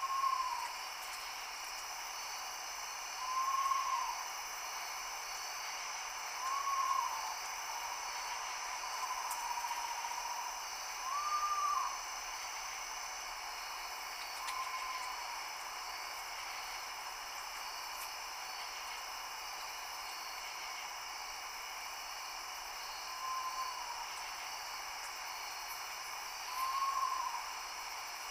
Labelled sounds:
Eastern Screech Owl (Megascops asio)
- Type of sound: call